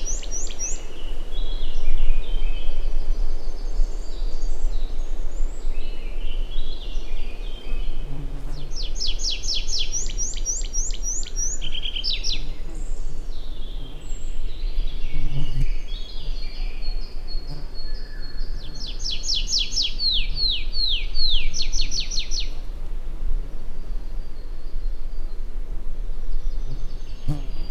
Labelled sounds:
Tree Pipit (Anthus trivialis)
- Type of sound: song